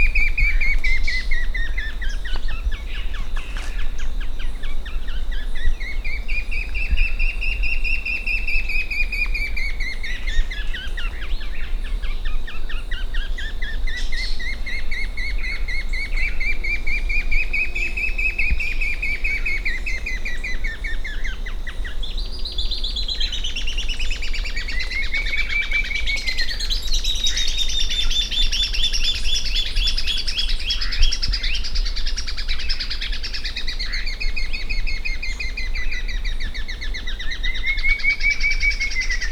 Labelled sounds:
Lesser Woodcreeper (Xiphorhynchus fuscus)
- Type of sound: song